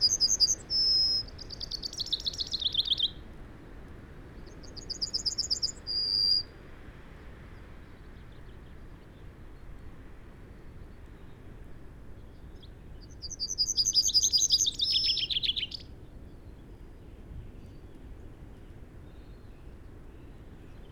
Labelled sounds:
Yellowhammer (Emberiza citrinella)
- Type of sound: song